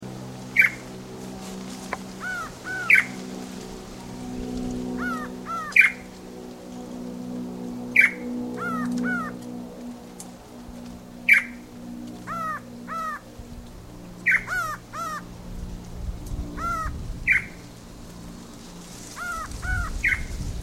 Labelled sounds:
Long-billed Wren (Cantorchilus longirostris)
- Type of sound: call
- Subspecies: bahiae
- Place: Araripe National Forest, Crato, Ceará State, Brazil
- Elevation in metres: 900
- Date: 2012-01-26 11:00